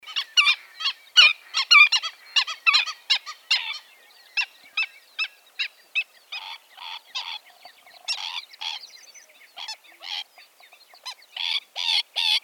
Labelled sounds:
Black-winged Stilt (Himantopus himantopus)
- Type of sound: alarm call
- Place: Bayankhongor, Mongolia
- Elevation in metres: 1300
- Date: 2018-06-14 06:21